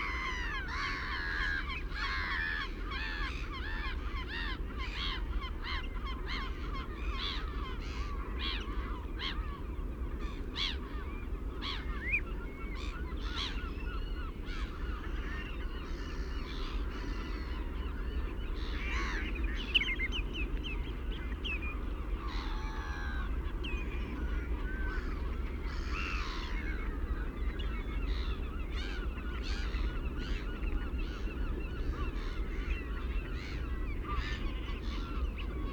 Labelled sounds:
Black-headed Gull (Chroicocephalus ridibundus)